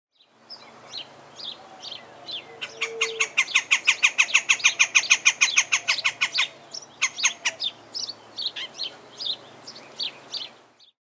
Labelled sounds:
Golden-fronted Woodpecker (Melanerpes aurifrons)
- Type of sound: call
- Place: Estero Llano Grande SP, Weslaco, Hidalgo County, Texas, United States
- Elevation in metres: 20
- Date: 2015-05-14 11:37